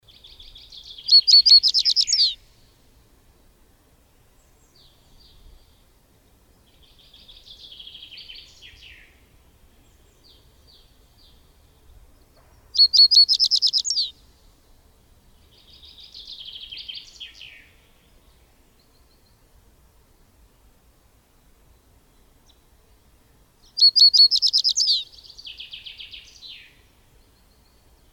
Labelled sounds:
Common Reed Bunting (Emberiza schoeniclus)
- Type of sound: song
- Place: Knudå-dalen, Ry, Skanderborg, Central Denmark Region, Denmark
- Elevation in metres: 20
- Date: 2002-04-21 10:00
- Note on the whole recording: Short song